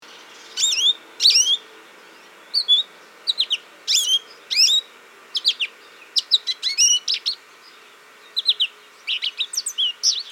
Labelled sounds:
American Goldfinch (Spinus tristis)
- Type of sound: song
- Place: Powderhorn Park, Minneapolis, Hennepin, Minnesota, United States
- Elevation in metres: 260
- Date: 2013-03-28 06:11
- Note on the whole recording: Singing continuously from a tree in residential yard. Around 5:00, another goldfinch flew into the tree (~5m from the original bird), and the original bird switches from song to call for a while. Recorded from about 10m using Olympus LS-10S and homemade parabolic reflector. Filtered low frequecies (below 2kHz) slightly for significant traffic / airplane noise